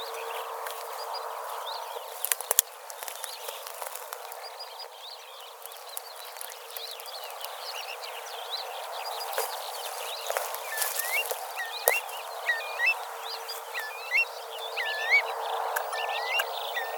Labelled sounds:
Eurasian Curlew (Numenius arquata)
- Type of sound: call